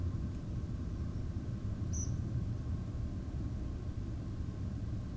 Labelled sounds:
Tree Pipit (Anthus trivialis)
- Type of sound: nocturnal flight call
- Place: Jette, Brussels Hoofdstedelijk Gewest, Belgium
- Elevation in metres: 20
- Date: 2023-09-07 05:00